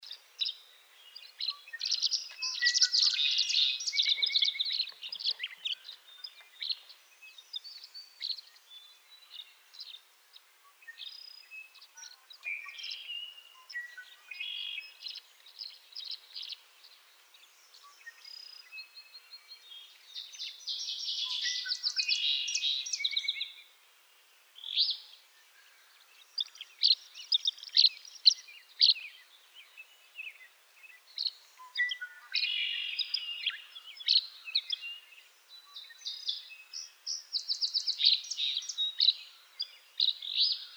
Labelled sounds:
Tree Swallow (Tachycineta bicolor)
- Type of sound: call, song
- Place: Tyhee Lake Provincial Park, near Telkwa, British Columbia, Canada
- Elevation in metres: 500
- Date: 2014-06-22 05:58